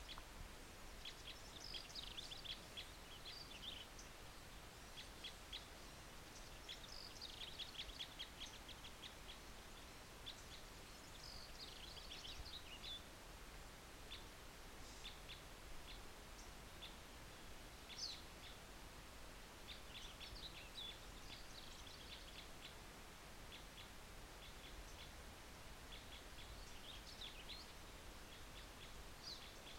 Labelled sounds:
Cassia Crossbill (Loxia sinesciuris)
- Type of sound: call
- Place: Diamondfield Jack, South Hills, Twin Falls County, Idaho, United States
- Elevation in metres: 2154
- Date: 2017-07-08 09:47
- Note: Unmodified recording of a calling Cassia Crossbill. It was in a small flock in a cluster of Lodgepole Pine and Engelmann Spruce. Foraging and calling. It was a female-type bird. Once or twice several other members of the flock will chime in, particularly between approx. 7-10 seconds into the recording